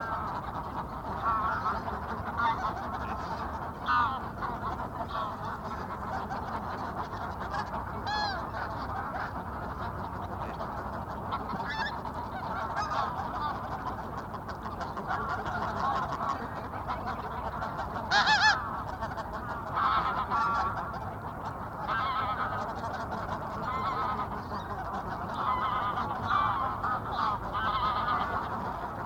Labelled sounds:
Greylag Goose (Anser anser)
- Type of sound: call
- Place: East Chevington, Northumberland, England, United Kingdom
- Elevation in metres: 0
- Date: 2001-11-11 08:00